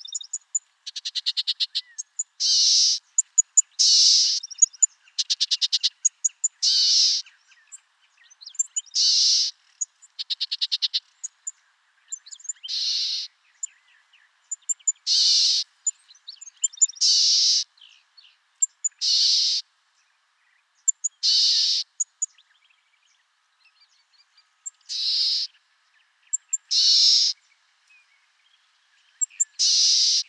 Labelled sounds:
Black-tailed Gnatcatcher (Polioptila melanura)